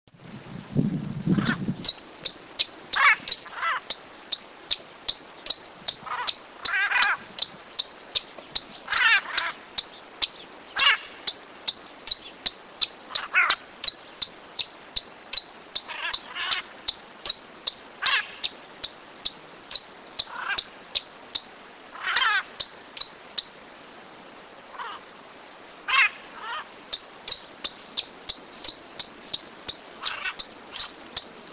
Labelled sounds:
Blue-and-yellow Macaw (Ara ararauna)
- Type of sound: song
- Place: Brasília National Park, Brasília/DF., Brazil
- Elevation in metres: 1086
- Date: 2011-07-05 09:41